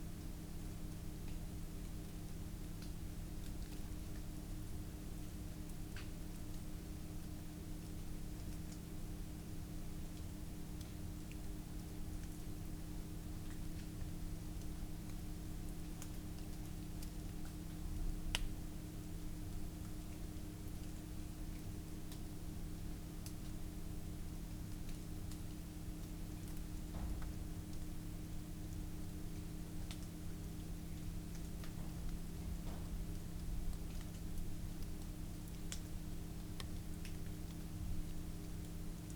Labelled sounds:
Tawny Owl (Strix aluco)
- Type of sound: call